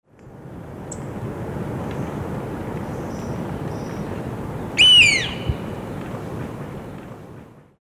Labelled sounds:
Grey-lined Hawk (Buteo nitidus)
- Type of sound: call, call from perch
- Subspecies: nitidus
- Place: Manabí: Río Ayampe, Ecuador
- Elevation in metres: 50
- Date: 2001-05-18 08:00